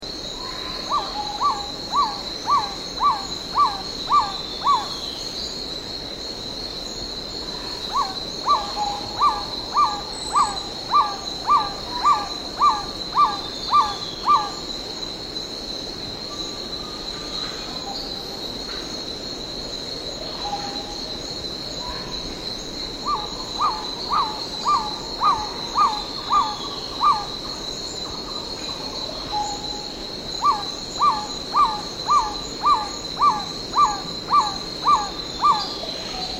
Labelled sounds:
Black-tailed Trogon (Trogon melanurus)
- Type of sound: song
- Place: Bolivia Hotel El Puente, Villa Tunari, Cochabamba, Bolivia
- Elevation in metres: 350
- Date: 1992-12-16 7:00